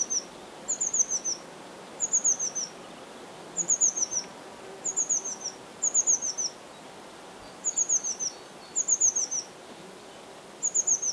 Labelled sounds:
Eurasian Blue Tit (Cyanistes caeruleus)
- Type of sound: call